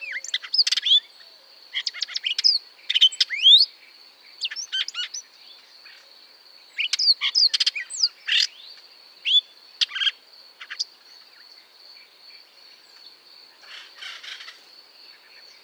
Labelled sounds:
Hooded Oriole (Icterus cucullatus)
- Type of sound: dawn song